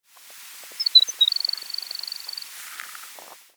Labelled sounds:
Baird's Sparrow (Centronyx bairdii)
- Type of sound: song
- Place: South of Norfolk, Larimer County, Colorado, United States
- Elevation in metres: 1800
- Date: 2015-07-25 09:15
- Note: Cleaned up and amplified from original recording (XC263746) by Nathan Pieplow